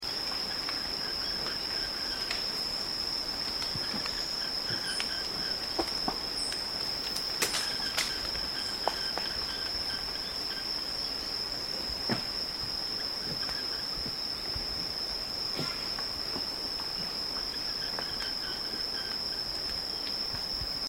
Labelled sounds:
Blue-fronted Parrotlet (Touit dilectissimus)
- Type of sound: call
- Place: cloud forest at Pirre Camp, Cerro Pirre, Darien, Panama
- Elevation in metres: 1300
- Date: 2010-02-18 09:00
- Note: Very soft calls of a feeding flock